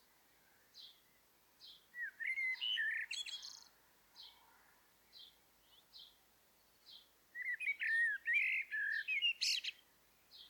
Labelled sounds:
Common Blackbird (Turdus merula)
- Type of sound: song